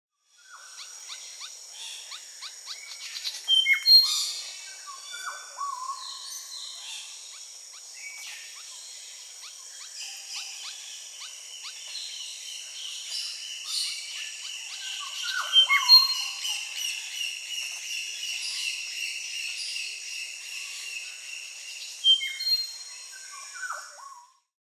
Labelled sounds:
Black Thicket Fantail (Rhipidura maculipectus)
- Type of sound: call, song
- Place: near Malagufuk, Klasow Valley, Sorong, Papua Barat, Indonesia
- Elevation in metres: 100
- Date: 2019-08-21 09:30